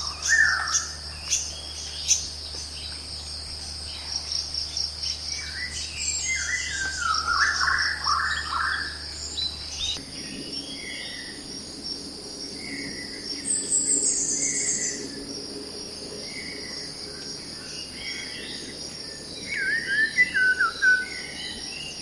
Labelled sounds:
White-crowned Shama (Copsychus stricklandii)